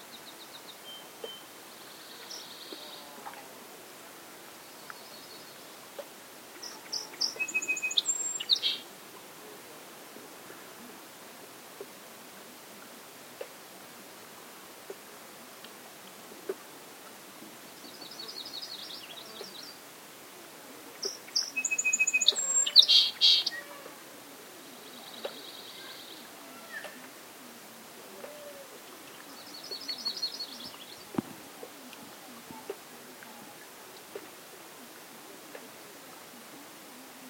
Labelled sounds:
Song Sparrow (Melospiza melodia)
- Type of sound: song